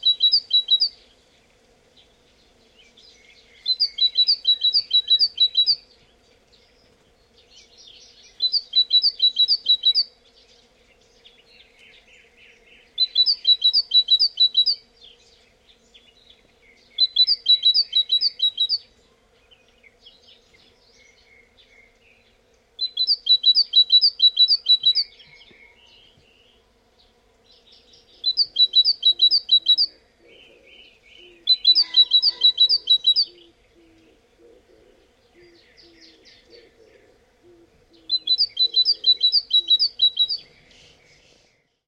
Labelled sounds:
Great Tit (Parus major)
- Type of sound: song